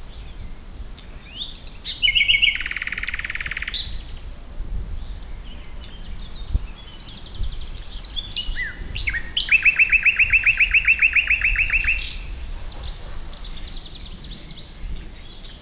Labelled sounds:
Common Nightingale (Luscinia megarhynchos)
- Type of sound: song